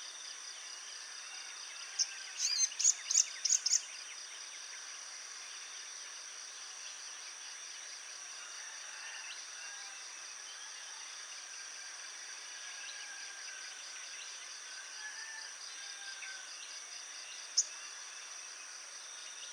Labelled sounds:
Olive-backed Sunbird (Cinnyris jugularis)
- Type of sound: song